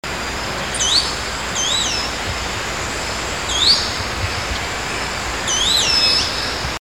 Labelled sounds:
Pink-throated Becard (Pachyramphus minor)
- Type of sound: call?
- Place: Bakhuys mountains, Suriname
- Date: 2006-05-11
- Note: apparently calls grouped 2 by 2. score for 2 calls